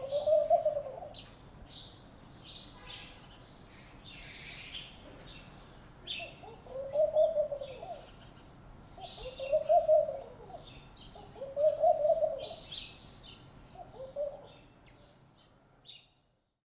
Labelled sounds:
Laughing Dove (Spilopelia senegalensis)
- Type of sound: call